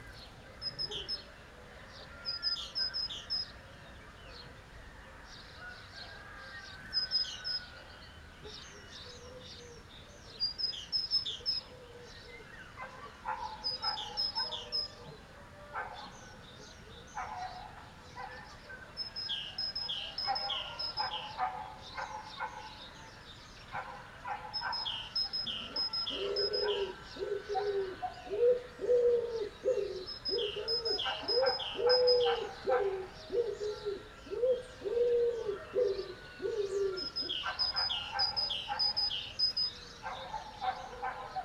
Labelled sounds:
Common Wood Pigeon (Columba palumbus)
- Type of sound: song